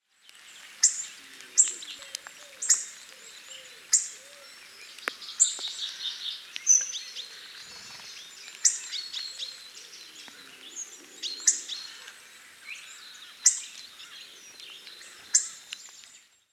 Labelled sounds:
Hawfinch (Coccothraustes coccothraustes)
- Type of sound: call
- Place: Serranía de Ronda (near Parauta), Málaga, Andalucía, Spain
- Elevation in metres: 1200
- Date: 2016-03-20 08:00